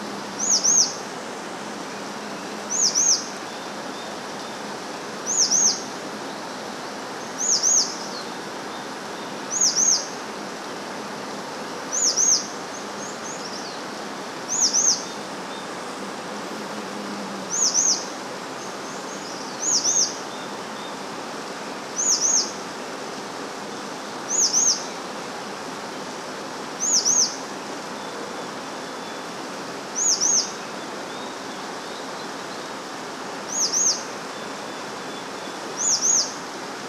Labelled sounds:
Grey-chinned Minivet (Pericrocotus solaris)
- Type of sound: call
- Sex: male
- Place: Simianshan, Chongqing, China
- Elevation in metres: 1400
- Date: 2024-04-14 12:30
- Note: Male singing on a treetop